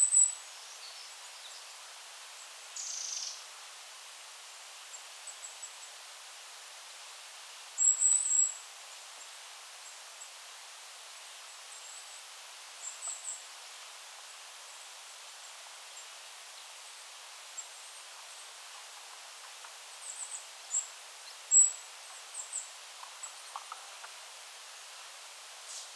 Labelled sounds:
Goldcrest (Regulus regulus)